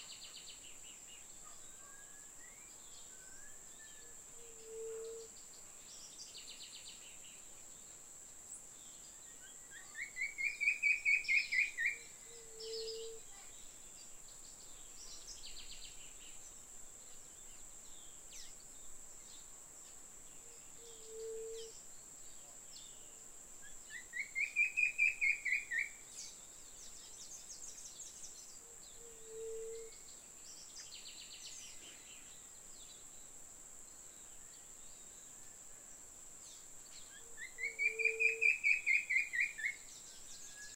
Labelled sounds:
Cocoa Woodcreeper (Xiphorhynchus susurrans)
- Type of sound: song